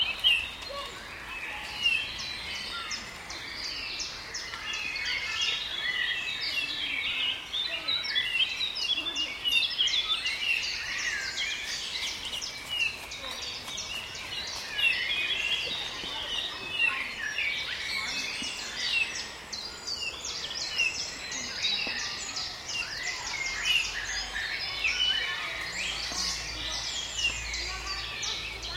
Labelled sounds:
Eurasian Bullfinch (Pyrrhula pyrrhula)
- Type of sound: call
- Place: Hochtaunuskreis (near Königstein im Taunus), Darmstadt, Hessen, Germany
- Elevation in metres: 320
- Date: 2015-05-10 13:00
- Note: hith pass filter 6dB 1000Hz